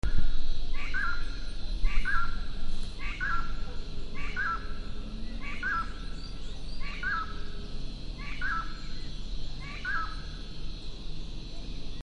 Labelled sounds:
Bearded Wood Partridge (Dendrortyx barbatus)
- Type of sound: song?
- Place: Coatepec, Mexico
- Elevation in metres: 1360
- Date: 2007-06-03 08:00
- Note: unseen but species confirmed by Don Pedro Mota